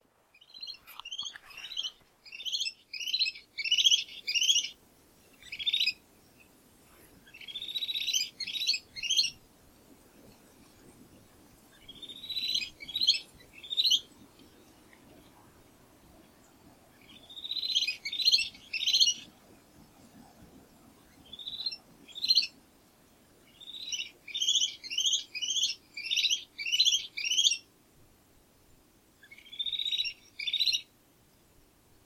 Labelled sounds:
White-chinned Thistletail (Asthenes fuliginosa)
- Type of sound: song
- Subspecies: peruviana
- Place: above Las Palmas, KM402.5, Leymebamba-Abra Barro Negro road, Amazonas, Peru
- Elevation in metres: 3300
- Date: 2019-08-29 16:00